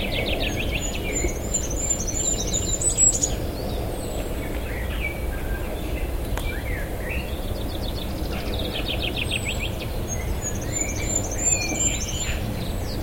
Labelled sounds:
Goldcrest (Regulus regulus)
- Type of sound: song